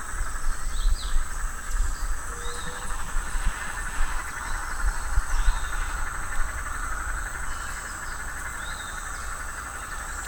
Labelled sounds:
Greater Ani (Crotophaga major)
- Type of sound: song